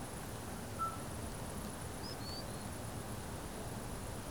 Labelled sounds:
Common Sandpiper (Actitis hypoleucos)
- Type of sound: nocturnal flight call
- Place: Lasseubetat, Pyrénées-Atlantiques, Nouvelle-Aquitaine, France
- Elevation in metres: 300
- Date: 2023-06-28 01:20